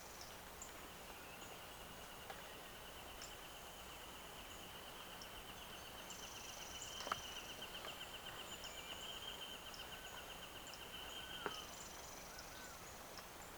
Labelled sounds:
Narino Tapaculo (Scytalopus vicinior)
- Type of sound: call
- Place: Reserva Natural Cerro El Ingles, Valle del Cauca, Colombia
- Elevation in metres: 2100
- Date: 2011-03-11 06:10